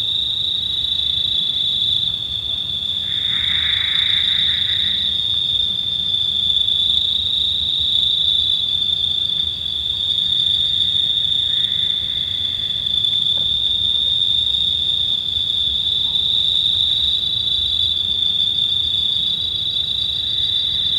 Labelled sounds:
'Santa Marta' Screech-Owl (Megascops sp)
- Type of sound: song